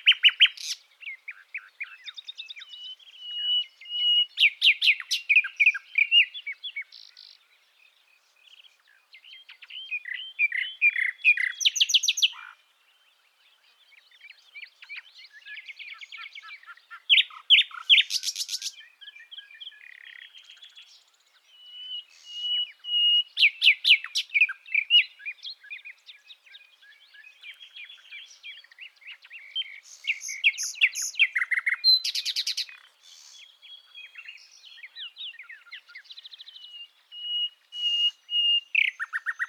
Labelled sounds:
Common Nightingale (Luscinia megarhynchos)
- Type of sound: song